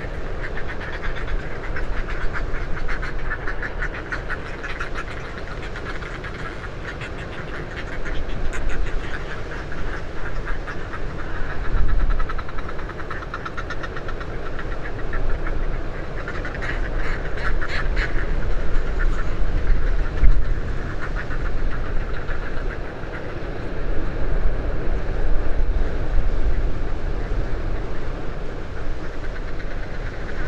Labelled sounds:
Northern Fulmar (Fulmarus glacialis)
- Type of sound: call